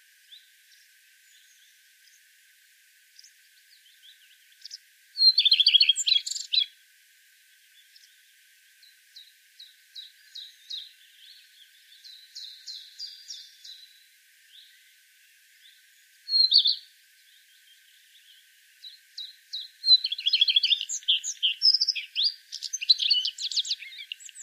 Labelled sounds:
Common Redstart (Phoenicurus phoenicurus)